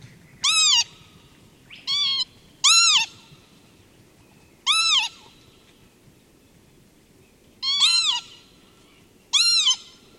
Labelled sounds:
Northern Lapwing (Vanellus vanellus)
- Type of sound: alarm call, call, flight call
- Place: Kökar, Åland, Finland
- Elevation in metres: 0
- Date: 2018-06-27 01:23